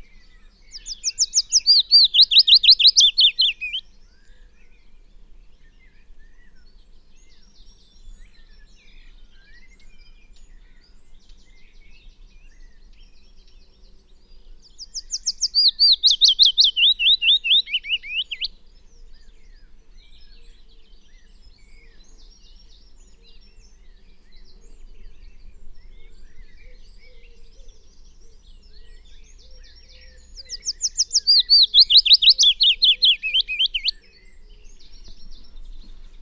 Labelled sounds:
Willow Warbler (Phylloscopus trochilus)
- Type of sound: song